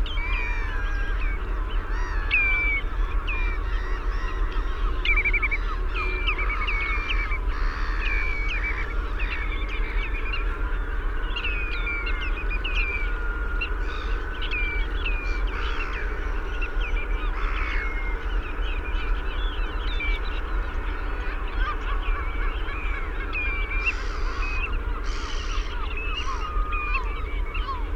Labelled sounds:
Black-headed Gull (Chroicocephalus ridibundus)
- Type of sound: call